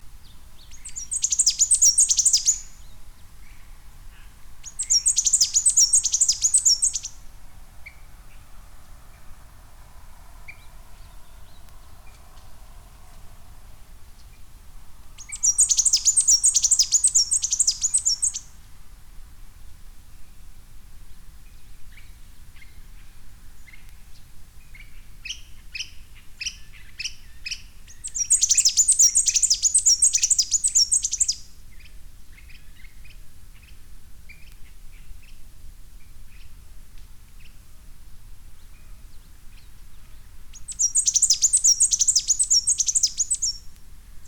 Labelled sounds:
Cinnamon-tailed Sparrow (Peucaea sumichrasti)
- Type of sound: song
- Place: Tehuantepec, Oaxaca, Mexico
- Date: 2001-03-16 07:00
- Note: ID certainty 100%. (Archiv. tape 123 side A track 34 seq. B)